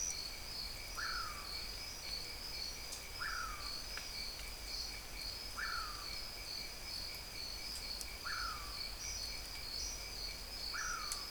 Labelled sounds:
Ocellated Poorwill (Nyctiphrynus ocellatus)
- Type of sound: song